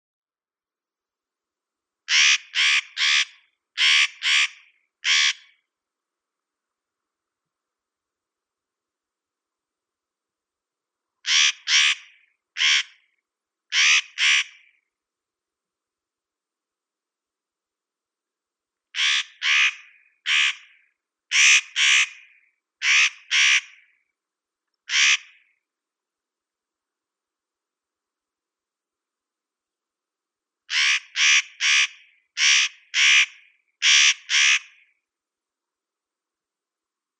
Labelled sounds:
Spotted Nutcracker (Nucifraga caryocatactes)
- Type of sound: alarm call
- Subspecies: caryocatactes
- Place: Gmina Choczewo, wejherowski, pomorskie, Poland
- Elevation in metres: 10
- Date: 2018-01-23 13:00